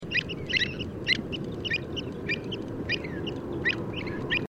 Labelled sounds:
Pied Avocet (Recurvirostra avosetta)
- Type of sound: flight call
- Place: Delta de l'Ebre, Tarragona, Catalonia, Spain
- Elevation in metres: 0
- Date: 2014-07-19 08:06